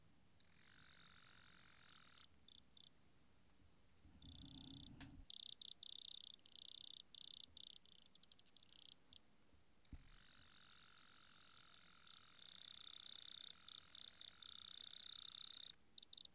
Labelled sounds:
Roesel’s Bush-cricket (Roeseliana roeselii)
- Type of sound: calling song
- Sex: male
- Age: adult
- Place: Susteren, near IJzerenbos, Netherlands
- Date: 1992-09-22
- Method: studio recording
- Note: op 0.08+0.28